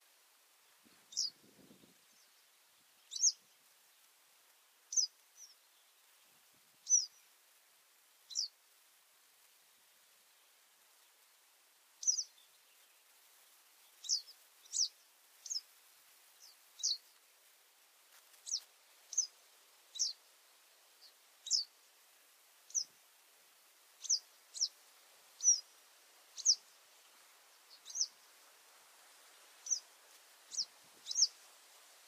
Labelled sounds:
Western Yellow Wagtail (Motacilla flava)
- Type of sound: call
- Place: Ostholstein (near Stockelsdorf), Schleswig-Holstein, Germany
- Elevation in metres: 10
- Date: 2015-06-15 08:56
- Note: habitat: fieldpath close to a fen